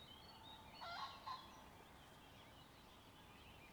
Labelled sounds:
Common Pheasant (Phasianus colchicus)
- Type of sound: call
- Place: Gmina Jelcz-Laskowice (near Jelcz-Laskowice), Powiat oławski, Dolnośląskie, Poland
- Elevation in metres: 130
- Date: 2021-07-05 05:01
- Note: Small estate of new houses in the suburbs of the city. Recorder Zoom H1n. No edit